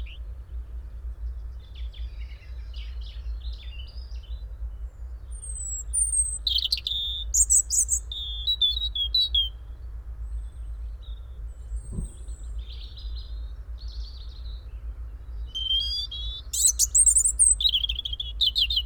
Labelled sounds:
European Robin (Erithacus rubecula)
- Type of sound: song